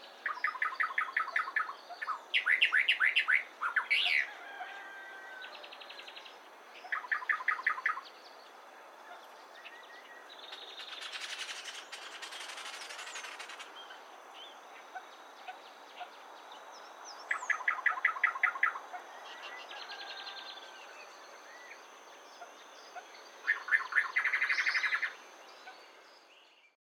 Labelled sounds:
Lesser Swamp Warbler (Acrocephalus gracilirostris)
- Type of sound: song